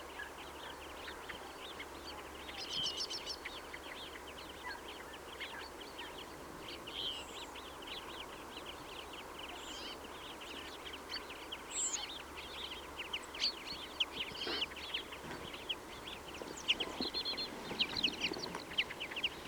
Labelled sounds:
Brambling (Fringilla montifringilla)
- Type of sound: flight call
- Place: Armorique Natural Regional Park (near Ouessant), Finistère, Bretagne, France
- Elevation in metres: 30
- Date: 2018-11-02 09:00